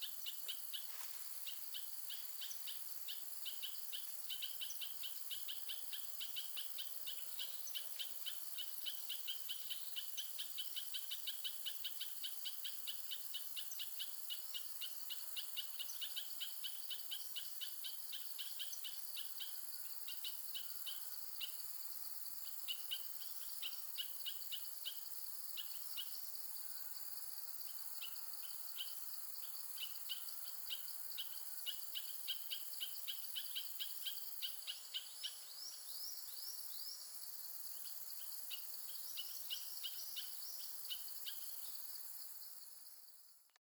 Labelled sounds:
Stripe-throated Bulbul (Pycnonotus finlaysoni)
- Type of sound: call